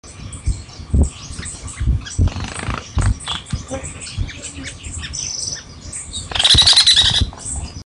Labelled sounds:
Scarlet-backed Woodpecker (Veniliornis callonotus)
- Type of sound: song
- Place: Bosque de Pómac, north of Chiclayo, Lambayeque, Peru
- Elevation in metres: 70
- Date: 2007-04-14 9:20